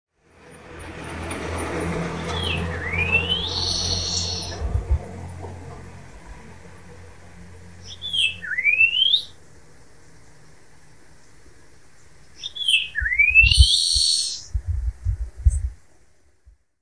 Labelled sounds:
Blue-winged Laughingthrush (Trochalopteron squamatum)
- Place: Lepchajagat, Darjeeling, West Bengal, India
- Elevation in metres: 2200
- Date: 2021-09-28 09:00